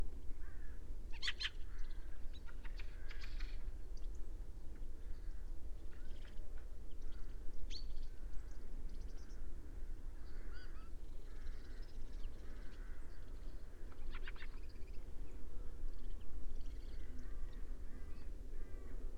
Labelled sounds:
Fieldfare (Turdus pilaris)
- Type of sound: call, flight call
- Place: Ryedale District (near Helperthorpe), North Yorkshire, England, United Kingdom
- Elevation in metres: 90
- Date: 2016-11-27 08:06